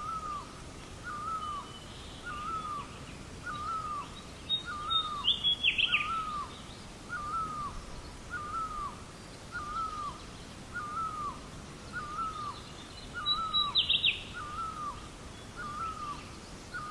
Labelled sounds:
Great Barbet (Psilopogon virens)